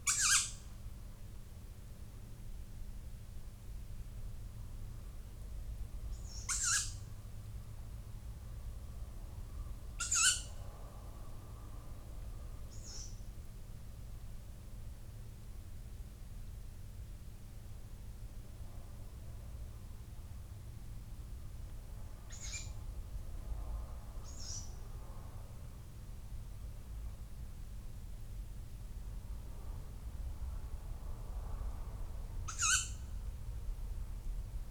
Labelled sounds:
Tawny Owl (Strix aluco)
- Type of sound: call